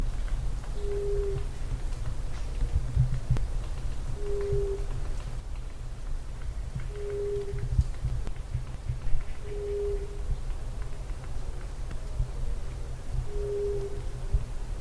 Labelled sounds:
Ruddy Quail-Dove (Geotrygon montana)
- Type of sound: song
- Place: Siderópolis, Santa Catarina state, Brazil
- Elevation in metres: 180
- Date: 2014-08-08 14:30